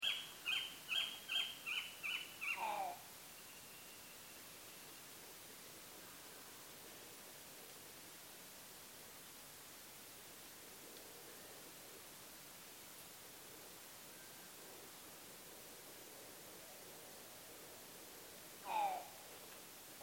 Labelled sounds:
Trumpet Manucode (Phonygammus keraudrenii)
- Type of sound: song
- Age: adult
- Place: Kutini-Payamu (Iron Range) National Park (CYPAL) (near Lockhart), Cook Shire, Queensland, Australia
- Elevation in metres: 40
- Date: 2022-09-24 08:45